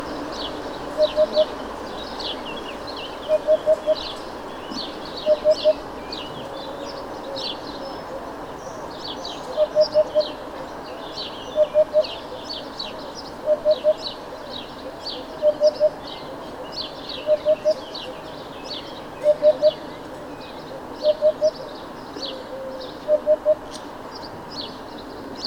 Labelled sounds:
Eurasian Hoopoe (Upupa epops)
- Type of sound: song
- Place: Toulouse, Haute-Garonne, Occitanie, France
- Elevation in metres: 140
- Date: 2018-05-27 09:00
- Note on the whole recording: Tascam DR05 - Wildtronics parabole - Audacity Normalisation -3db